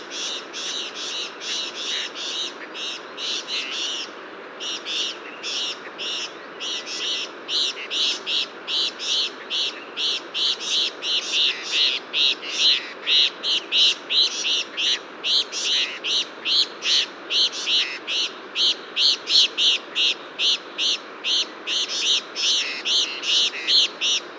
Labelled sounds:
Steere's Liocichla (Liocichla steerii)